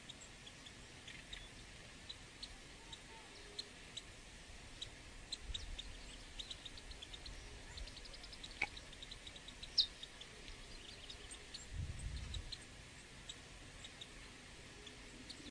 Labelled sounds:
White-bellied Tyrannulet (Serpophaga munda)